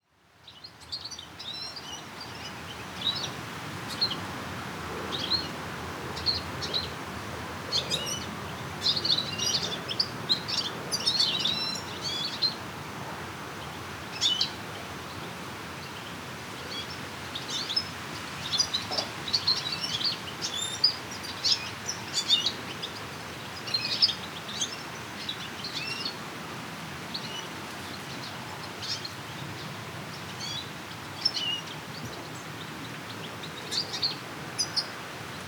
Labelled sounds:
European Goldfinch (Carduelis carduelis)
- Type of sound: call, song
- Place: Ribeira da Assêca - Ponte São Domingos, Tavira, Faro, Portugal
- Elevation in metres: 10
- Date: 2021-09-12 10:37